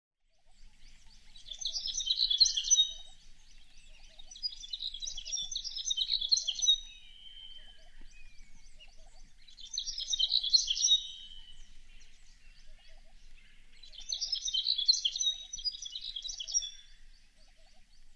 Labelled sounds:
Brown-rumped Bunting (Emberiza affinis)
- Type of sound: song
- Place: Mole National Park, Ghana
- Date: 2022-03-18 08:00